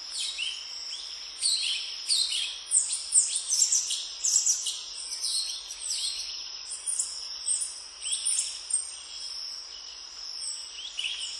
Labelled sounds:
Yellow-legged Thrush (Turdus flavipes)
- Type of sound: song